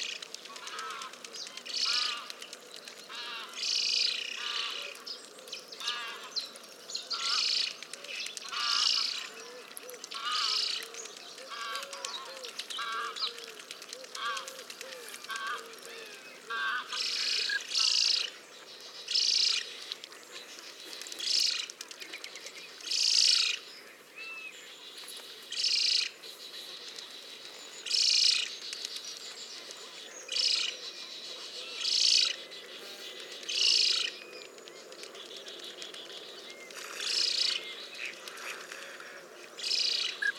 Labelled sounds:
Eurasian Spoonbill (Platalea leucorodia)
- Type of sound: call